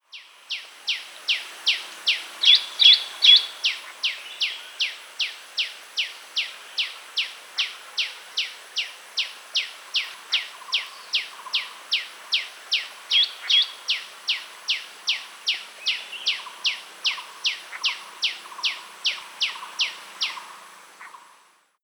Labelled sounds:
Hill Prinia (Prinia superciliaris)
- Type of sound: call, duet
- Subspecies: erythropleura
- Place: Doi Inthanon National Park, crake marsh, Thailand
- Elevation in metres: 1300
- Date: 2021-03-27 09:41